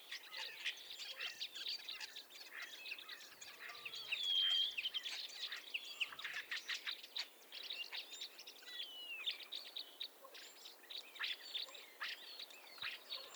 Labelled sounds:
Common Starling (Sturnus vulgaris)
- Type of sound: song